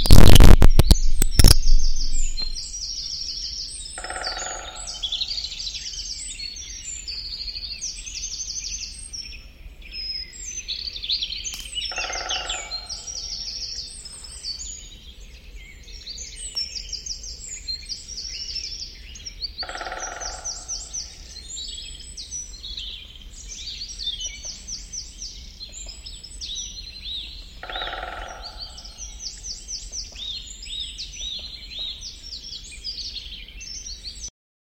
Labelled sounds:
Great Spotted Woodpecker (Dendrocopos major)